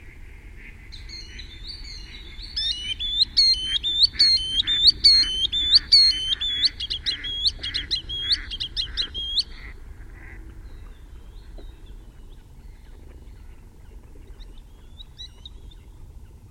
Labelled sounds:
Green Sandpiper (Tringa ochropus)
- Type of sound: song
- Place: F.d. Hässlinge sjö, Trögden, Uppland, Sweden
- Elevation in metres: 20
- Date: 2017-04-17 03:25
- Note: SNR 54dB(ISO/ITU) Obs på Artportalen